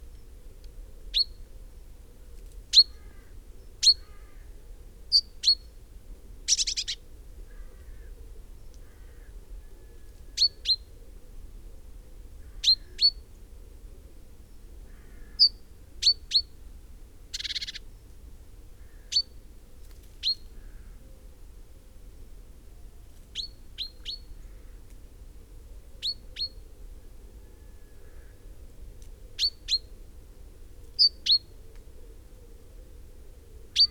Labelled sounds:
Great Tit (Parus major)
- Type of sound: call
- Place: Ryedale District (near Helperthorpe), North Yorkshire, England, United Kingdom
- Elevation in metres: 80
- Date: 2011-08-24 05:48
- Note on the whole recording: Great tit calls ... not filtered ... parabolic